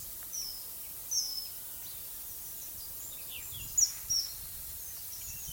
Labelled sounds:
Common Kingfisher (Alcedo atthis)
- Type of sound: call
- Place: Estuário do Âncora, Caminha, Viana do Castelo, Portugal
- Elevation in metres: 0
- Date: 2022-07-17 06:32